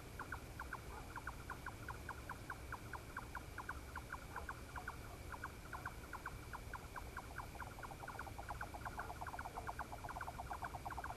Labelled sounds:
Red-necked Nightjar (Caprimulgus ruficollis)